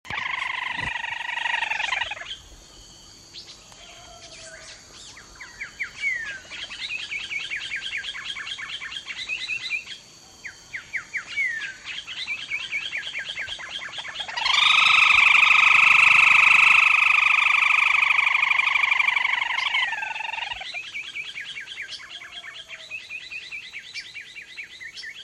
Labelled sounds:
Black-banded Crake (Laterallus fasciatus)
- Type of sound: song
- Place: near Mishana Village, Peru
- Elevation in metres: 100
- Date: 2006-01-24